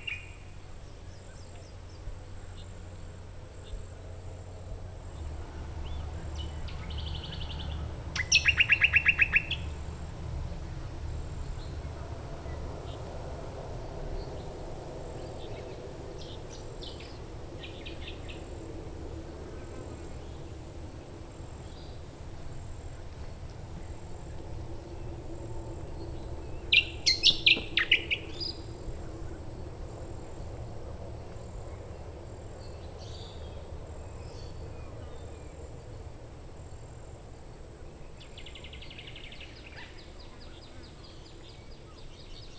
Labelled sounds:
Brown Honeyeater (Lichmera indistincta)
- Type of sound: song